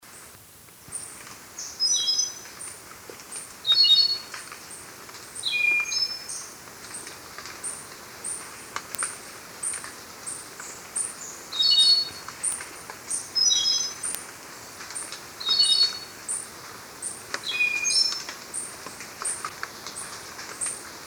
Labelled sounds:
Andean Solitaire (Myadestes ralloides)
- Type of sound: song
- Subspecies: plumbeiceps
- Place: Pichincha: Maquipucuna, Ecuador
- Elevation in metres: 1880
- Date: 1994-02-13